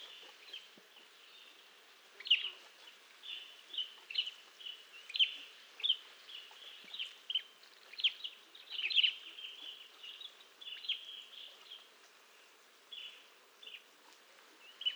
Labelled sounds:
Grey Silky-flycatcher (Ptiliogonys cinereus)
- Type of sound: call